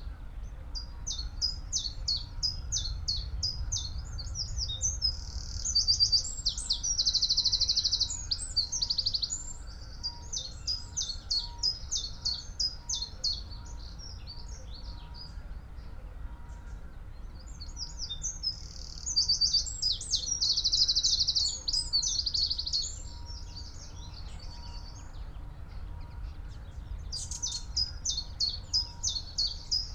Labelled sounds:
Eurasian Blackcap (Sylvia atricapilla)
- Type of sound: song